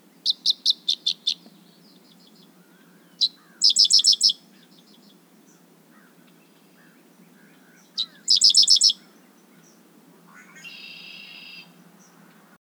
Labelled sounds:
Dickcissel (Spiza americana)
- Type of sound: song